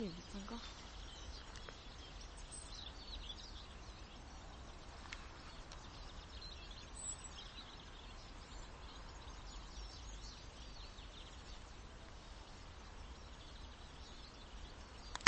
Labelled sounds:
European Goldfinch (Carduelis carduelis)
- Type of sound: song
- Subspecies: carduelis
- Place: Gmina Kęty (near Kęty), Powiat oświęcimski, Małopolskie, Poland
- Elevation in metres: 280
- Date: 2021-03-21 11:18
- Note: large group in a forest by the river